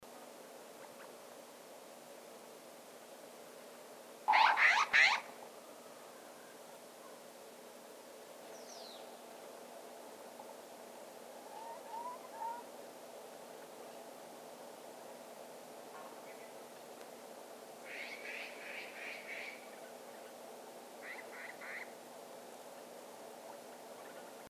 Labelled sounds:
Asir Magpie (Pica asirensis)
- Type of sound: call
- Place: Al Gathal, Tanomah, Aseer Province, Saudi Arabia
- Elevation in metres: 2400
- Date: 2021-12-02 07:21